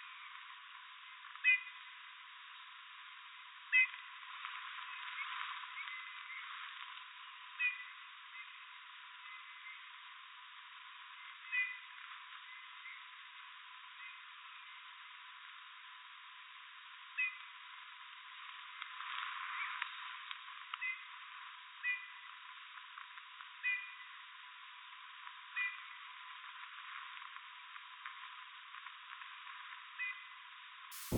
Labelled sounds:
Eurasian Bullfinch (Pyrrhula pyrrhula)
- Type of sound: call